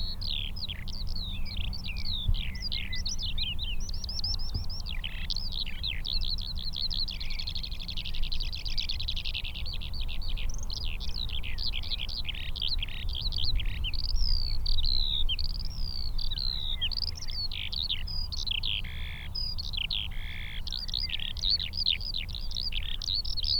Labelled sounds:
Eurasian Skylark (Alauda arvensis)
- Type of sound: song